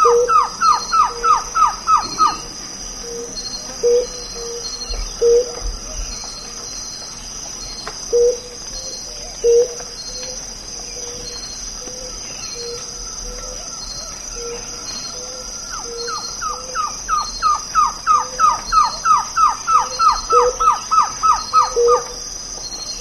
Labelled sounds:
Green-backed Trogon (Trogon viridis)
- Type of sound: Song